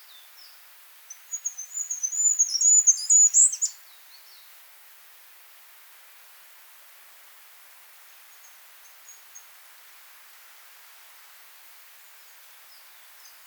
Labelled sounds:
Goldcrest (Regulus regulus)
- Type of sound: song